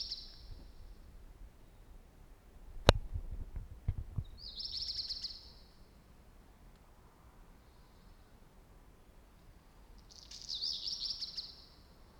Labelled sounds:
Black Redstart (Phoenicurus ochruros)
- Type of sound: song